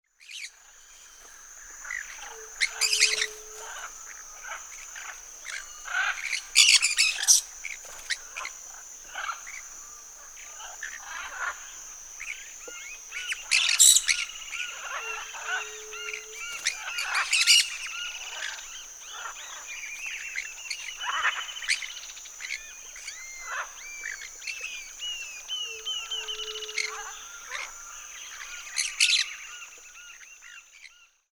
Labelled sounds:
Blaze-winged Parakeet (Pyrrhura devillei)
- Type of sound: chamado
- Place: Pousada Pequi - Trilha Beira-Rio, Brazil
- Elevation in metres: 135
- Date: 2019-06-28 08:45
- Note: 4 indivíduos visualizados